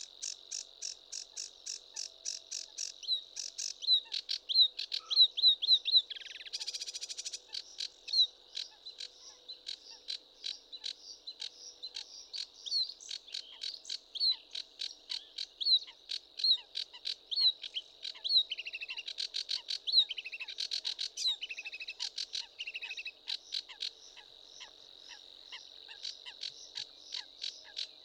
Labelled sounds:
Sedge Warbler (Acrocephalus schoenobaenus)